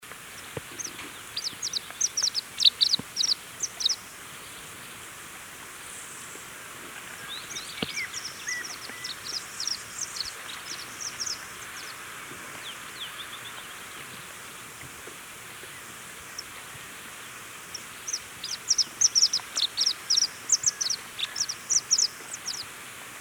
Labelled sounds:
Glossy Flowerpiercer (Diglossa lafresnayii)
- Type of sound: song
- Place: Morona-Santiago: Páramo de Matanga, Ecuador
- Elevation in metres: 3100
- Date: 1992-11-15 06:17